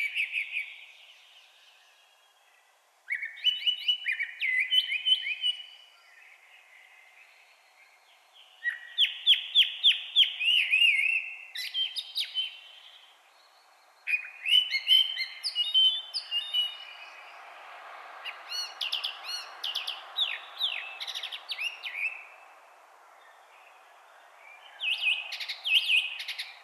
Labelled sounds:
Chinese Blackbird (Turdus mandarinus)